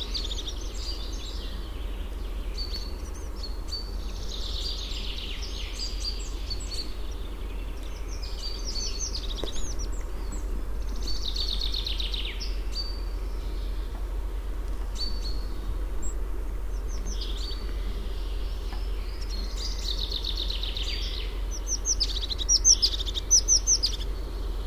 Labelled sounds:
European Crested Tit (Lophophanes cristatus)